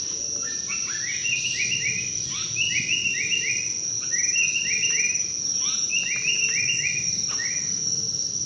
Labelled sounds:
Japanese Paradise Flycatcher (Terpsiphone atrocaudata)
- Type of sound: song
- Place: Orchid Island, Taiwan
- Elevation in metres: 60
- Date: 2020-04-21 07:00